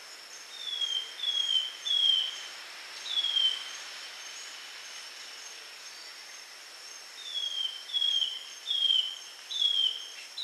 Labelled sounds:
Alagoas Antwren (Myrmotherula snowi)